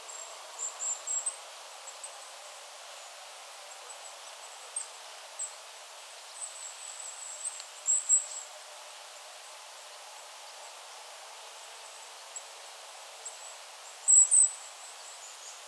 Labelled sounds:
Goldcrest (Regulus regulus)